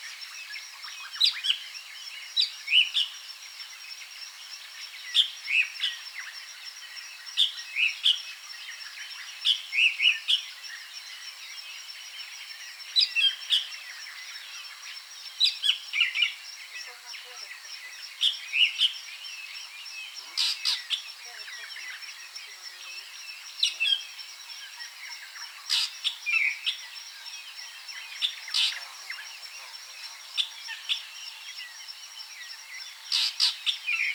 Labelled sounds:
Fork-tailed Drongo (Dicrurus adsimilis)